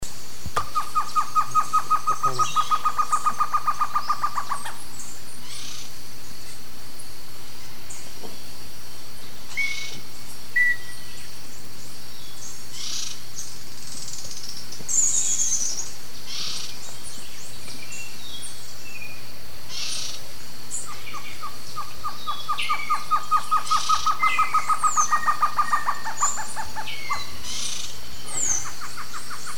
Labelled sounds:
Baird's Trogon (Trogon bairdii)
- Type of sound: song
- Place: Wilson Garden Research Station, Puntarenas Prov., Costa Rica
- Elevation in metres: 1175
- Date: 2001-03-24 09:00